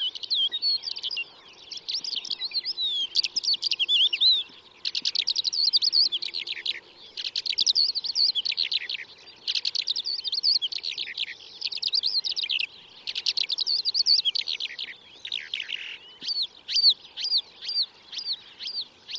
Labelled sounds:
Calandra Lark (Melanocorypha calandra)